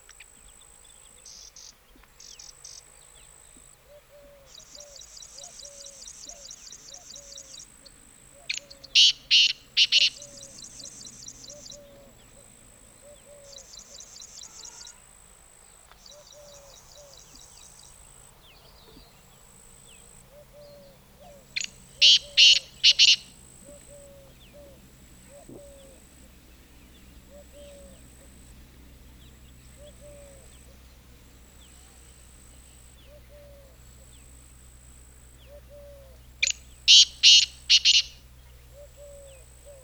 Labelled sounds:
Black Francolin (Francolinus francolinus)
- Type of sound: call